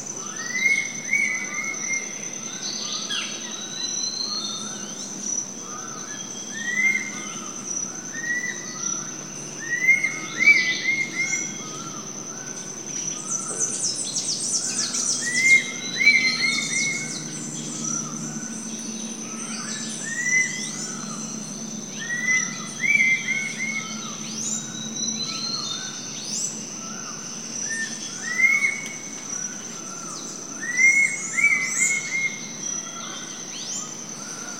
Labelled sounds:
Ochraceous Attila (Attila torridus)
- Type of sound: call